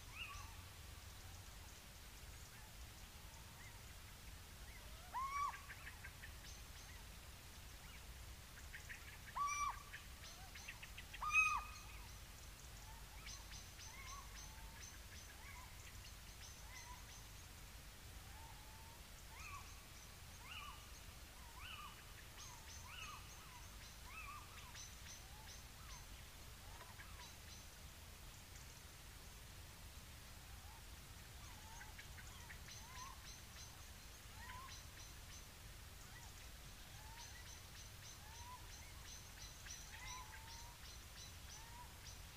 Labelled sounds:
Little Owl (Athene noctua)